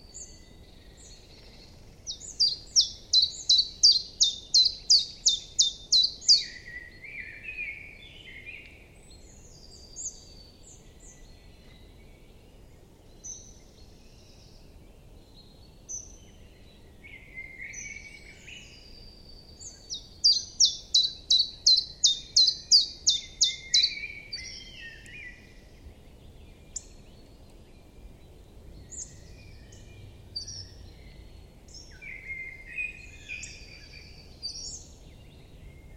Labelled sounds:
Common Chiffchaff (Phylloscopus collybita)
- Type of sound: song